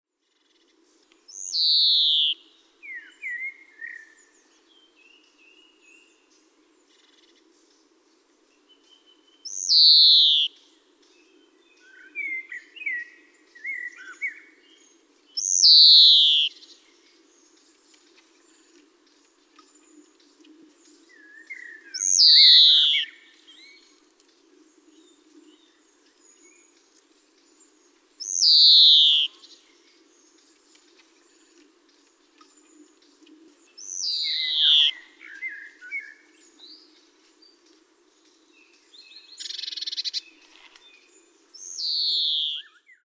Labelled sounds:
European Greenfinch (Chloris chloris)
- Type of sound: song
- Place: Drimmelen, Drimmelen, Noord-Brabant, Netherlands
- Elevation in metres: 0
- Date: 2019-07-28 09:30